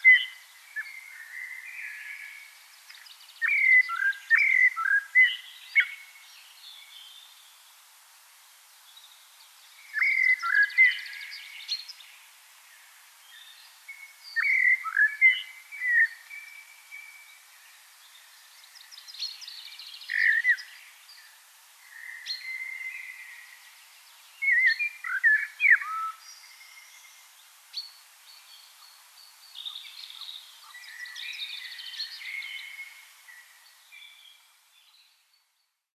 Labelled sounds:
Common Blackbird (Turdus merula)
- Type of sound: song